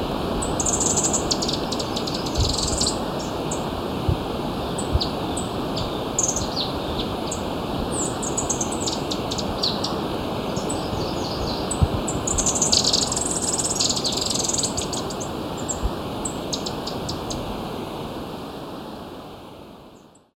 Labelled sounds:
Ashy-throated Bush Tanager (Chlorospingus canigularis)